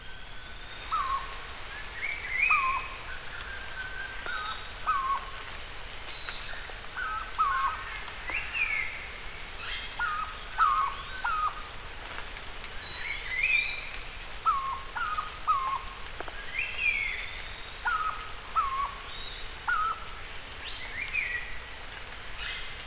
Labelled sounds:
Purple-throated Fruitcrow (Querula purpurata)
- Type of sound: song
- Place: Carajás, Salobo area, Pará, Brazil
- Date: 2005-01-15 16:30
- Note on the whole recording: ID certainty 100%. (Archiv. tape 355 side A track 5 seq. A)